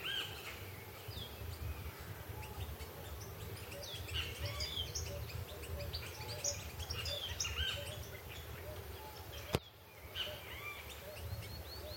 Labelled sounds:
Scrub Euphonia (Euphonia affinis)
- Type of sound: song